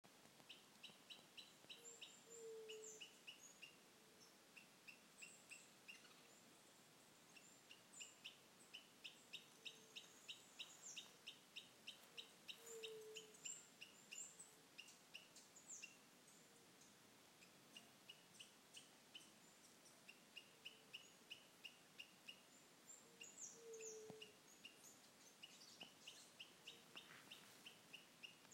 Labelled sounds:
Eared Pygmy Tyrant (Myiornis auricularis)
- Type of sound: call
- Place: Pirapora do Bom Jesus, São Paulo, Brazil
- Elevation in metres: 700
- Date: 2018-06-16 08:30